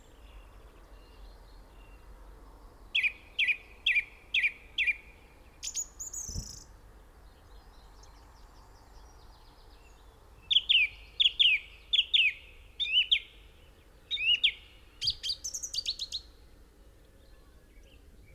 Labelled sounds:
Song Thrush (Turdus philomelos)
- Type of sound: song